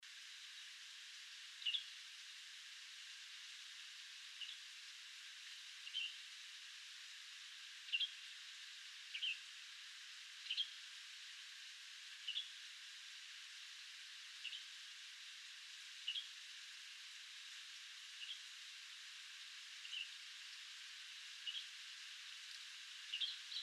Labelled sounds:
Western Tanager (Piranga ludoviciana)
- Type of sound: song
- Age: adult
- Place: Kingston Canyon, Toiyabe Range, Nevada, United States
- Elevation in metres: 2100
- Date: 2018-06-05 20:17
- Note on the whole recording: vesper calling variably with call and song phrase; had been doing much of it this evening; wind and stream